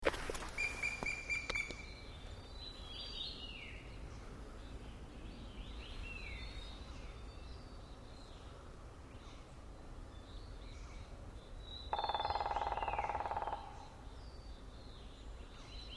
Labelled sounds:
Grey-headed Woodpecker (Picus canus)
- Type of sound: drumming, song
- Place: Heping District, Taichung City, Taiwan
- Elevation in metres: 2200
- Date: 2017-05-09 06:30